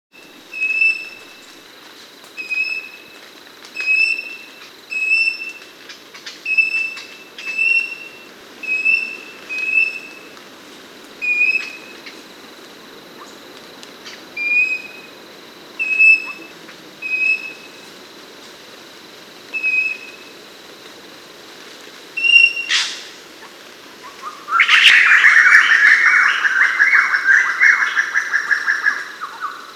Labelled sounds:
Black-hooded Laughingthrush (Garrulax milleti)
- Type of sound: call
- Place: Mang Canh, Kon Tum Province, Vietnam
- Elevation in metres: 1200
- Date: 2013-01-09 08:55
- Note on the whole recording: Call and calls from a flock